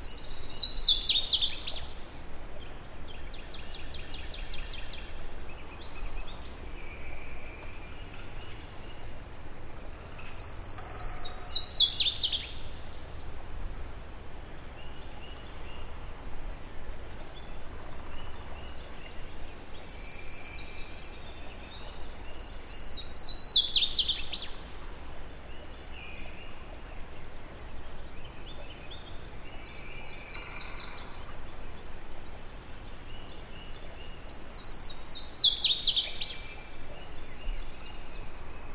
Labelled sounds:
Louisiana Waterthrush (Parkesia motacilla)
- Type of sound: song